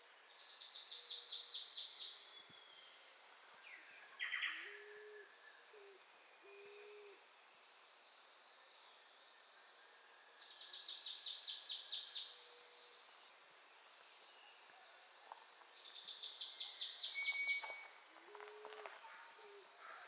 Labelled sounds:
Black-throated Antbird (Myrmophylax atrothorax)